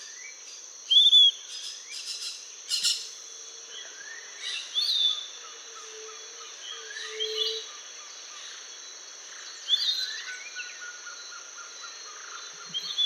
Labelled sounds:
Piratic Flycatcher (Legatus leucophaius)
- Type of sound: song